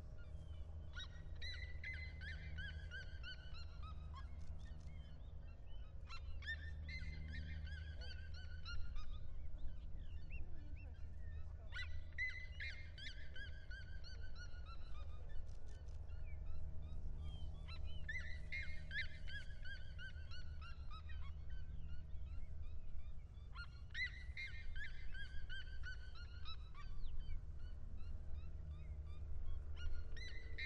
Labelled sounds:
Red-legged Seriema (Cariama cristata)
- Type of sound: call